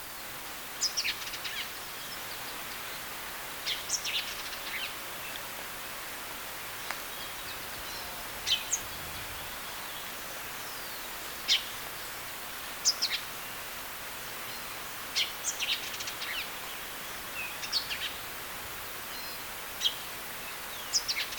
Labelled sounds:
Flame-rumped Tanager (Ramphocelus flammigerus)
- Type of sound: call, song
- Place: Bremen-Cuchillas, Vereda Cruces, Filandia, Quindío, Colombia
- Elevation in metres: 1890
- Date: 2008-02-07 10:25
- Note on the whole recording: ID accurancy: 100%. Habitat: Low montane forest border. Code: OHM023B_1034 Ramphocelus flammigerus. Equipment: Marantz PMD 222 with Sennheiser ME 66, TDK 60 SA-II